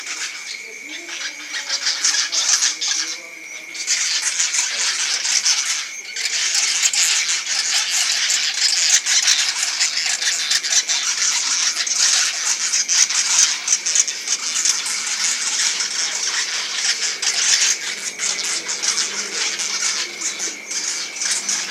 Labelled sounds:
Cave Swiftlet (Collocalia linchi)
- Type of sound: call
- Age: adult
- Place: Carita, Pandeglang Regency, Banten, Indonesia
- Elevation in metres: 0
- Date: 2001-09-12 21:30
- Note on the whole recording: More than 130 birds roosting on and around more than 50 nests under ceiling of Niguadharma Hotel in Carita town. Same birds as XC607392